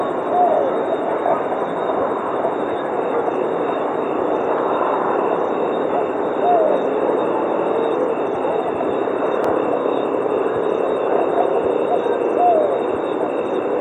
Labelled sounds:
Northern White-faced Owl (Ptilopsis leucotis)
- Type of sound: song
- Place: Erunwon (near Ijebu Ode), Ijebu ode, Ogun State, Nigeria
- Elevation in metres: 110
- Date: 2018-01-30 19:18